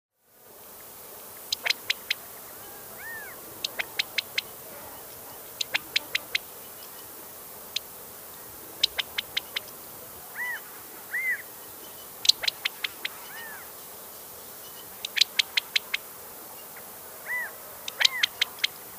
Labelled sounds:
California Quail (Callipepla californica)
- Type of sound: call
- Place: Palm Canyon, Borrego Springs, San Diego County, California, United States
- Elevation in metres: 400
- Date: 2015-04-05 08:26